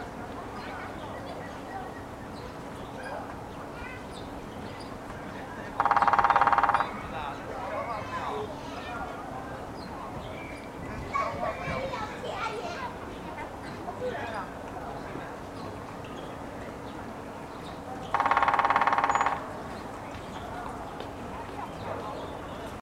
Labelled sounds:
Grey-headed Woodpecker (Picus canus)